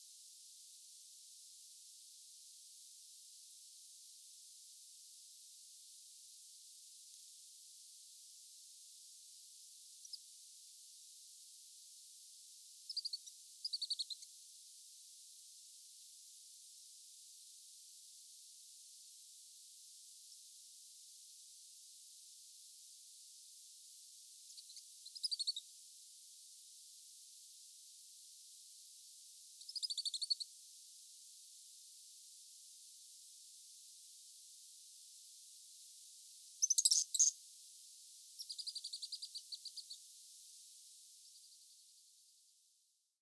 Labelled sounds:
Plain-mantled Tit-Spinetail (Leptasthenura aegithaloides)